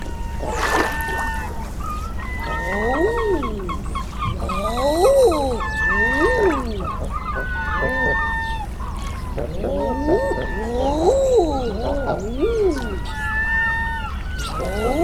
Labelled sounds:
Common Eider (Somateria mollissima)
- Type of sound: call
- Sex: female, male
- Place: Seahouses, Northumberland, England, United Kingdom
- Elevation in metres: 0
- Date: 2016-11-15 12:30
- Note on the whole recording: Eider calls ... not filtered ... LS 11 integral mics ... background noise